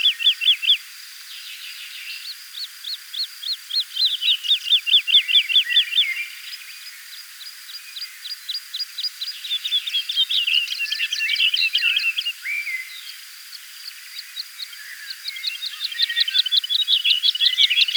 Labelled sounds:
Woodlark (Lullula arborea)
- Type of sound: song